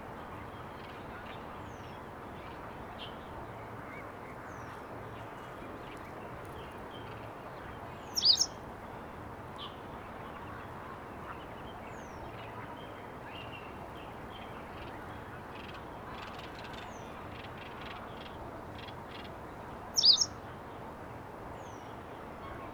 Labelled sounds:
White Wagtail (Motacilla alba)
- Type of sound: call